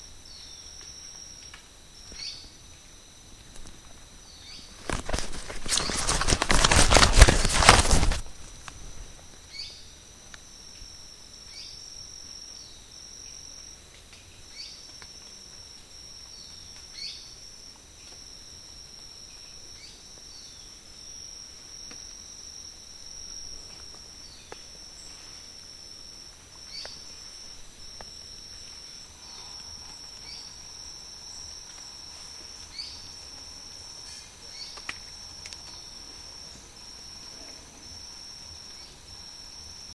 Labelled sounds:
Saffron-headed Parrot (Pyrilia pyrilia)
- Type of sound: Flight Call